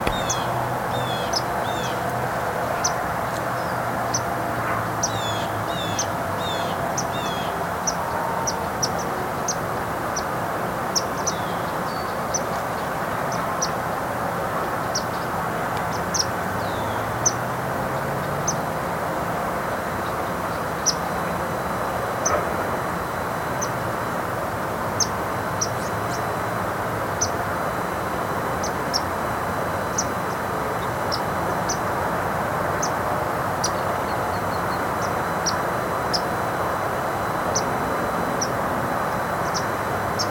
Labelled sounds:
Swamp Sparrow (Melospiza georgiana)
- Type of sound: call
- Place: Ernest Oros Nature Preserve, Avenel, New Jersey, United States
- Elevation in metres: 0
- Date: 2020-11-09 07:30
- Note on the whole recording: Freshwater Swamp